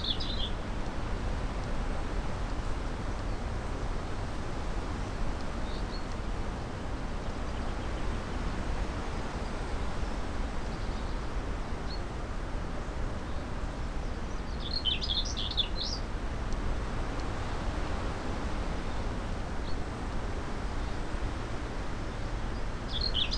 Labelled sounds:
Common Chiffchaff (Phylloscopus collybita)